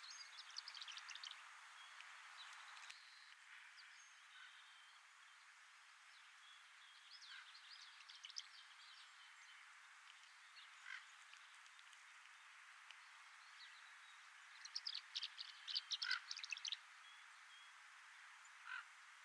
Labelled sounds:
Tree Swallow (Tachycineta bicolor)
- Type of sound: song